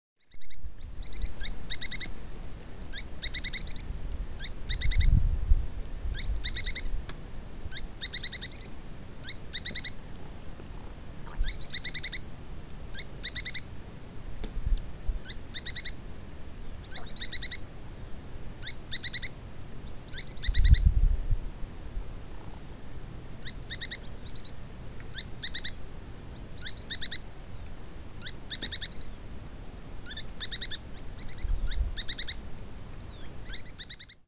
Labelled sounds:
Spix's Spinetail (Synallaxis spixi)
- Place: Cuchilla de Laureles, Departamento de Tacuarembó, Uruguay
- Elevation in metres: 280
- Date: 2024-04-28 15:30